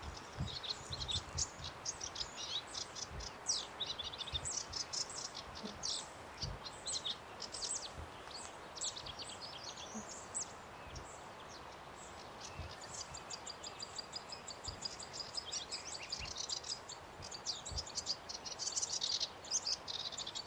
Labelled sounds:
Sedge Warbler (Acrocephalus schoenobaenus)
- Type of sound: song